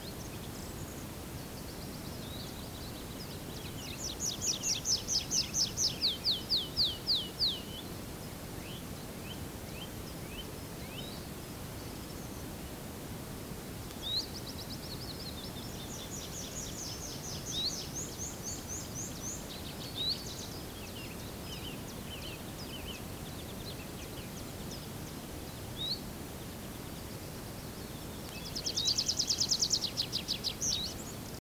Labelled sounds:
Tree Pipit (Anthus trivialis)
- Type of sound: song